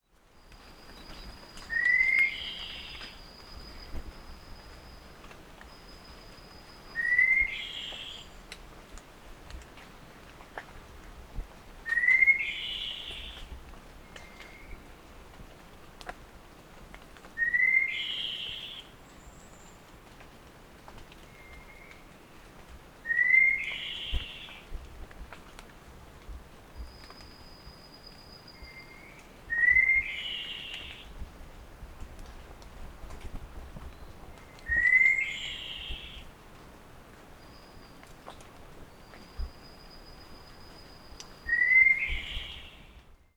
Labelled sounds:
Marbled Wren-Babbler (Turdinus marmoratus)
- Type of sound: song
- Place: Lombok Seminung, Lampung Barat, Lampung, Indonesia
- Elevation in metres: 950
- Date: 2013-02-14 07:30